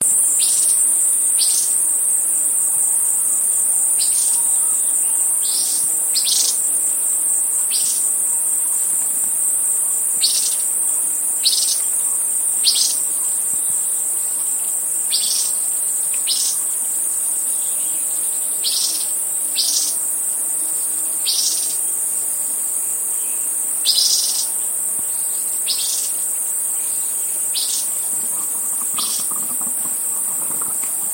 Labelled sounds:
Sumatran Babbler (Pellorneum buettikoferi)
- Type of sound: call
- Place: Landos village, Indonesia
- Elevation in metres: 850
- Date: 2009-02-15 10:00
- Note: Previously uploaded on project Avocet as AV3408. The coordinates, location on map is approximate